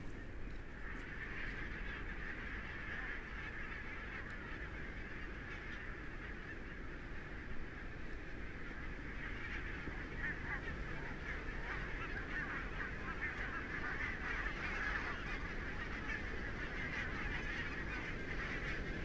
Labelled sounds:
Barnacle Goose (Branta leucopsis)
- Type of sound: call, flight call
- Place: Ruthwell, Dumfries and Galloway, Scotland, United Kingdom
- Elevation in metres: 10
- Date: 2022-02-03 14:36